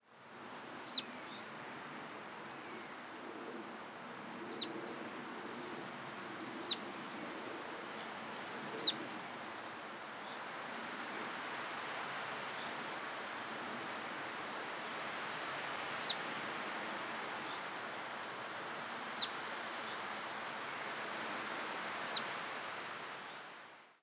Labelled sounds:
Great Tit (Parus major)
- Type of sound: call
- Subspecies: major
- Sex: female
- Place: Fridefont, Cantal, Auvergne Rhône-Alpes, France
- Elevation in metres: 900
- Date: 2016-04-10 12:10